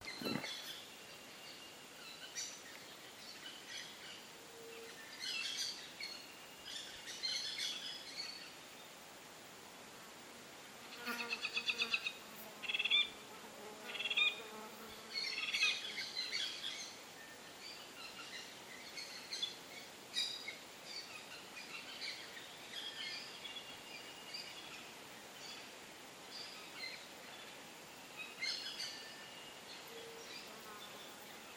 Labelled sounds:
Crimson-bellied Parakeet (Pyrrhura perlata)
- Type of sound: song
- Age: adult
- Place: Sinop, Mato Grosso, Estrada Clotilde2 Brejo, Brazil
- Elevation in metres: 360
- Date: 2023-02-19 10:47
- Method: in the hand